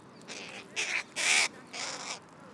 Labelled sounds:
Carrion Crow (Corvus corone)
- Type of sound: call
- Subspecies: corone
- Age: adult
- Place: Botanical school, Jardin des Plantes, Paris, Île-de-France, France
- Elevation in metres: 40
- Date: 2019-11-23 17:00
- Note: Crow getting pounced on by another crow whilst foraging. Distance: <3m Equipment: Tascam DR-100mkIII + Sennheiser ME66/K6 + Rycote Super Softie Edits: none